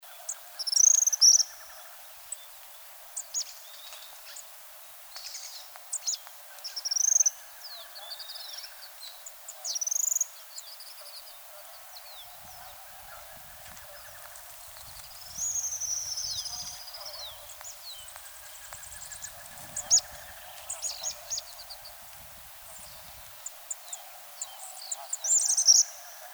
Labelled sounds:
Grassland Yellow Finch (Sicalis luteola)
- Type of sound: song
- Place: Estação Ecológica Estadual de Guaxindiba, São Francisco de Itabapoana, Rio de Janeiro, Brazil
- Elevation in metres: 40
- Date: 2016-11-13 09:35